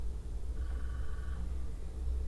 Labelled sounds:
Lesser Spotted Woodpecker (Dryobates minor)
- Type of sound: drumming
- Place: Landerneau, Finistère, Bretagne, France
- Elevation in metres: 70
- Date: 2020-03-22 07:00
- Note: "noc-migr" record. In the morning. LSW ?